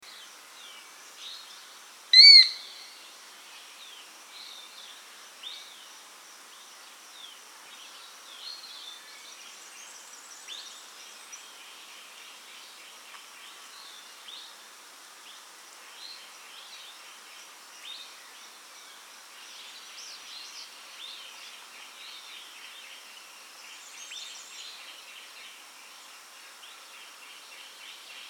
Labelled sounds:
Knysna Woodpecker (Campethera notata)
- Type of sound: call
- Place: Ebb & Flo area, Wilderness National Park, South Cape DC, Western Cape, South Africa
- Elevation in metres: 20
- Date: 2019-11-15 15:49